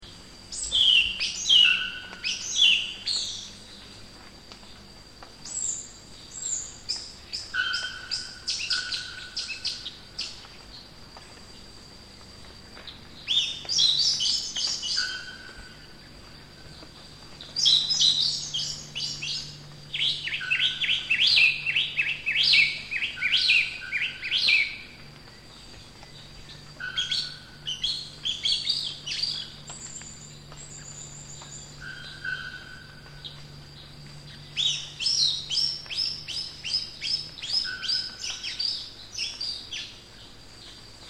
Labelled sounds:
Yellow-legged Thrush (Turdus flavipes)
- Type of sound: song
- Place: Ubatuba, SP. Folha Seca., Brazil
- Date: 2006-09-21